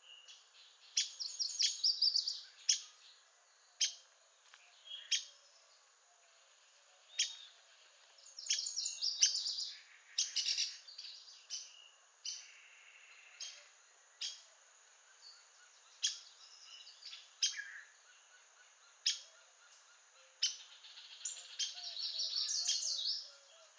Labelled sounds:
Ladder-backed Woodpecker (Dryobates scalaris)
- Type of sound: call